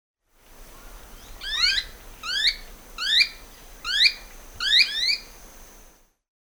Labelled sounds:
Stripe-necked Tody-Tyrant (Hemitriccus striaticollis)
- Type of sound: Song
- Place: Brazil Andaraí, Bahia., Brazil
- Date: 2008-10-24 14:55